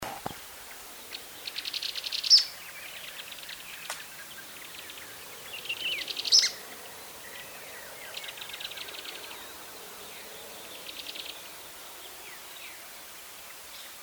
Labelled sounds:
Mouse-colored Tyrannulet (Phaeomyias murina)
- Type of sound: song
- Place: Tianguá, Serra da Ibiapaba, state of Ceará., Brazil
- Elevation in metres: 750
- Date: 1998-03-13 05:57
- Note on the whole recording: Caatinga de Jabirú